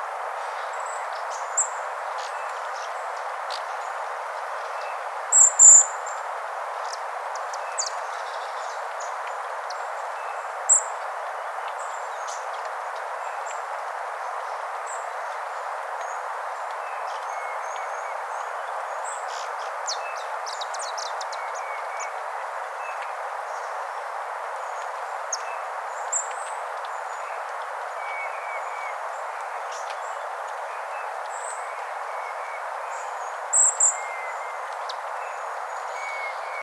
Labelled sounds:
Yellow-browed Tit (Sylviparus modestus)
- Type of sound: song